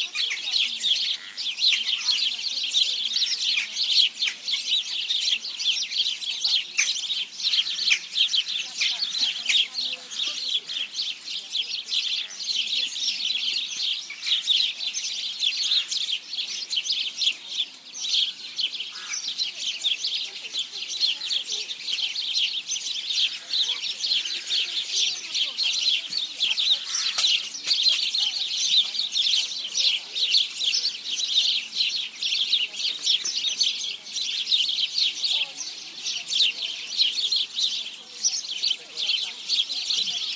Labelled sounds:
House Sparrow (Passer domesticus)